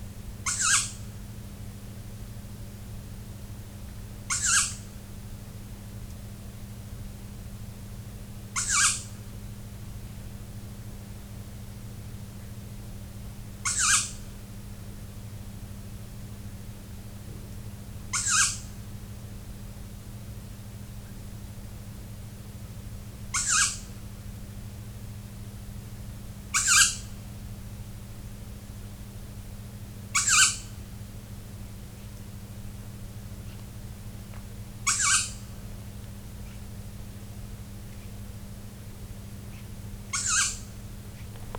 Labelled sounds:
Tawny Owl (Strix aluco)
- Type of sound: begging call